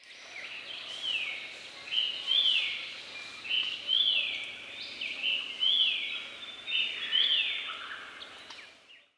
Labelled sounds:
Varied Triller (Lalage leucomela)
- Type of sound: song
- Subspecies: rufiventris
- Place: Middle Point, Northern Territory, Australia
- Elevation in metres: 20
- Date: 2012-10-25 08:30